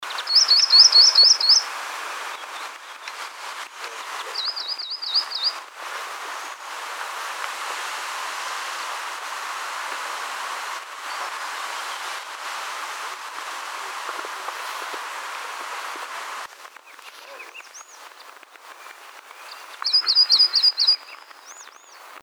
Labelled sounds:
Buff-throated Warbler (Phylloscopus subaffinis)
- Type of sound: song
- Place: Emei Feng, Fujian, China
- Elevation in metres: 1600
- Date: 2014-05-14 09:30
- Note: Possibly the same bird as XC187020. two cuts joined together